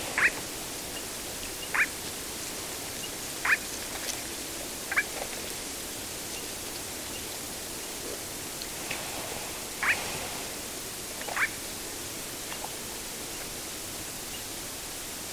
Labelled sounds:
Siberian Jay (Perisoreus infaustus)
- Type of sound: call
- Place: Serri NP, Jokkmokk, Norrbottens län, Sweden
- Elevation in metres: 340
- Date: 2017-04-02 11:00
- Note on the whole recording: Two jays chatting away